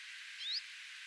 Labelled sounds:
Common Rosefinch (Carpodacus erythrinus)
- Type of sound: call
- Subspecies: grebnitskii
- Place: Baikal Ringing Station, Tankhoy, Irkutsk, Russian Federation
- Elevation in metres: 440
- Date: 2018-06-06 08:14